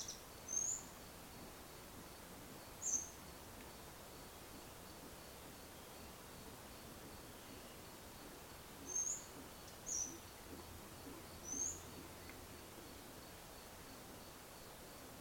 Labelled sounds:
Longuemare's Sunangel (Heliangelus clarisse)